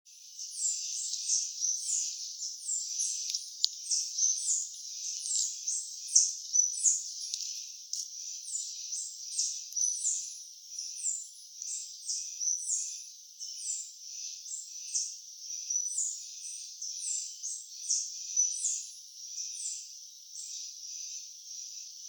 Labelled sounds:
Perija Brushfinch (Arremon perijanus)
- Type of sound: song
- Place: Manaure, Cesar, Colombia
- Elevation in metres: 1700
- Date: 2022-07-11 09:30